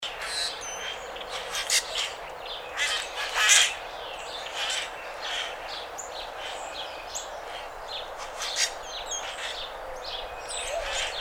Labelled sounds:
Common Grackle (Quiscalus quiscula)
- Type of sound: song
- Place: Elkins Park, United States
- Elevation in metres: 50
- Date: 2013-03-02 08:30